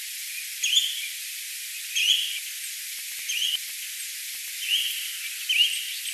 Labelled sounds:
Spotted Redshank (Tringa erythropus)
- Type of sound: call
- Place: Labenne, Landes forest, Aquitaine, France
- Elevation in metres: 0
- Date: 2014-01-21 16:00
- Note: Determnation : Ulf Elman